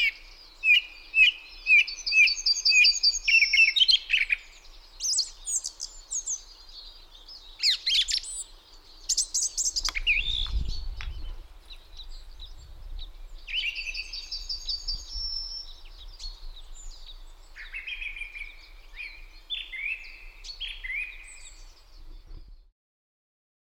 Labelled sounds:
Song Thrush (Turdus philomelos)
- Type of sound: song